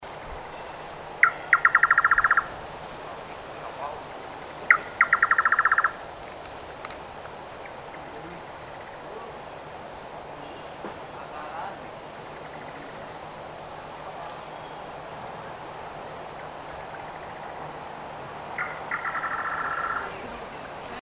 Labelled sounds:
Madagascar Nightjar (Caprimulgus madagascariensis)
- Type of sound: song
- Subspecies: madagascariensis
- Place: Parc Mosa, Ifaty, Toliara, Madagascar
- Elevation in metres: 20
- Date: 2013-11-13 05:00